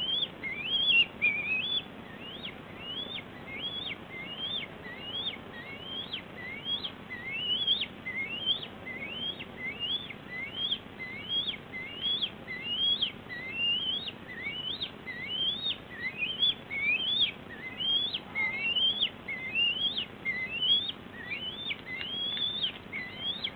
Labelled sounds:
Crested Honey Buzzard (Pernis ptilorhynchus)
- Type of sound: begging call